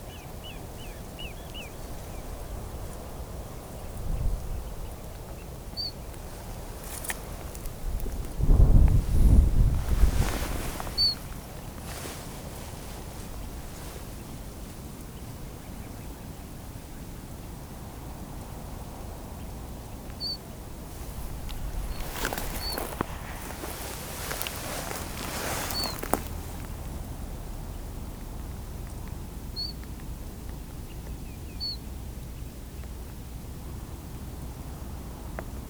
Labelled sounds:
Common Chiffchaff (Phylloscopus collybita)
- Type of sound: call